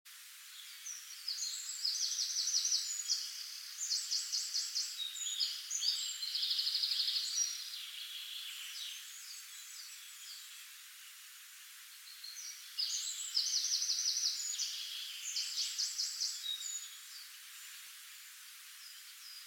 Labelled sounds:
Eurasian Wren (Troglodytes troglodytes)
- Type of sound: song
- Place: Near Neuburg an d. Donau, Germany
- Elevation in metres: 370
- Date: 2015-05-09 05:00
- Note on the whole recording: "Part -A- of two parts" -- in mixed forest >>10 km south of 'Neuburg/Donau Bavaria Germany'<< sound was trapped ...."Vielen Dank an Hr. Maximilian R., der meinen recorder Vorort brachte!" --- "Part B of this bird" is XC246626